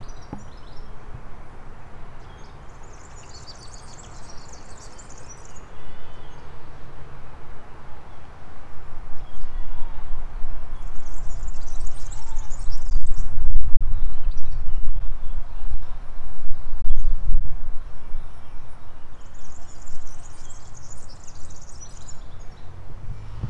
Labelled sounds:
European Serin (Serinus serinus)
- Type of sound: call, song
- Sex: male
- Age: adult
- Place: Mata da Machada, Portugal
- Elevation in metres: 10
- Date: 2022-06-14 18:27